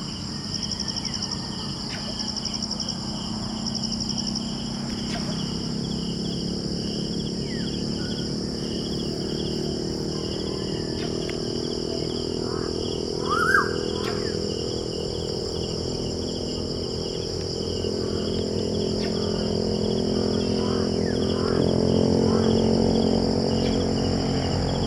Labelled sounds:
Asian Koel (Eudynamys scolopaceus)
- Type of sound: call